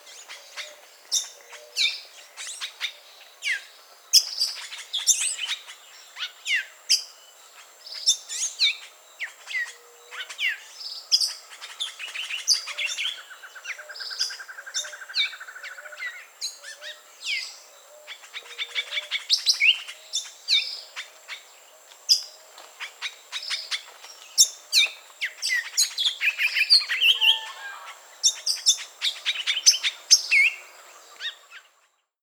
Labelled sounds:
Olivaceous Saltator (Saltator olivascens)
- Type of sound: call, song
- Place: Mana Dulce, Cundinamarca, Colombia
- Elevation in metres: 380
- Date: 2020-06-10 09:00
- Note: A group of about 4 birds